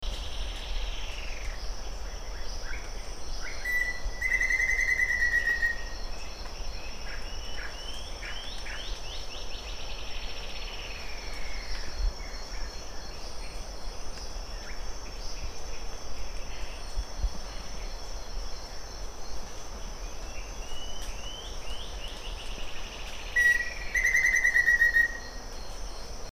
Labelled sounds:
Black-faced Antthrush (Formicarius analis)
- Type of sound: song
- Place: Amazonia Lodge, Alto Madre de Dios, Peru
- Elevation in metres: 550
- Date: 2011-11-07 05:00